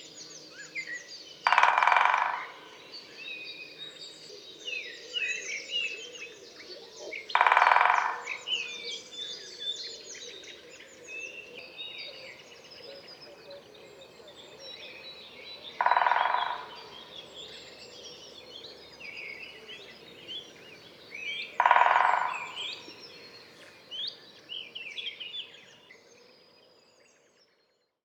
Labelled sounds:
Great Spotted Woodpecker (Dendrocopos major)
- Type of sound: drumming